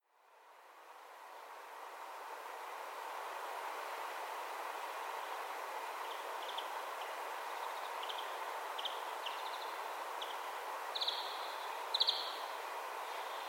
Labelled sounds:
European Greenfinch (Chloris chloris)
- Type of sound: call
- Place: Stockholm, Stockholm Municipality, Stockholms län, Sweden
- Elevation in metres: 25
- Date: 2021-04-02 06:00